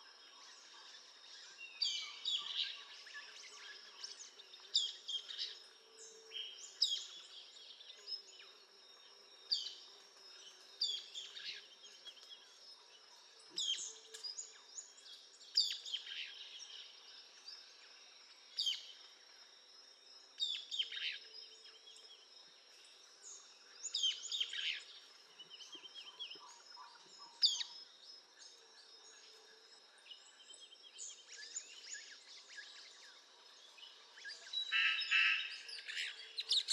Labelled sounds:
Social Flycatcher (Myiozetetes similis)